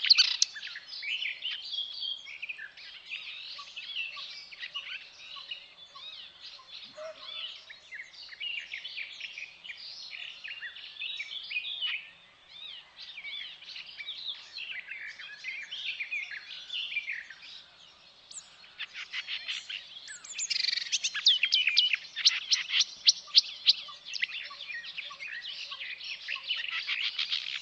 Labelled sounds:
Marsh Warbler (Acrocephalus palustris)
- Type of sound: song